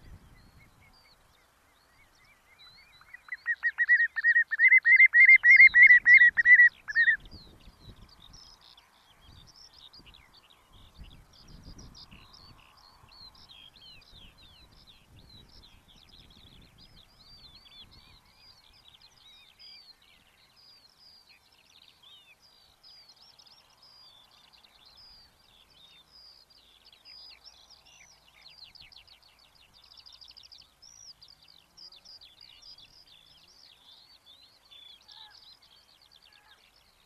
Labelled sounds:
Common Redshank (Tringa totanus)